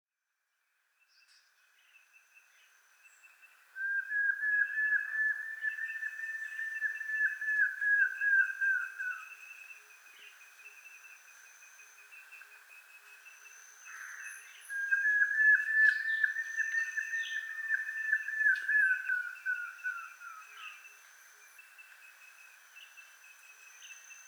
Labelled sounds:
Chocolate-backed Kingfisher (Halcyon badia)
- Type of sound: song
- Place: Tiwai Island Wildlife Sanctuary, Sierra Leone
- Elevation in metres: 130
- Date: 2023-02-06 09:40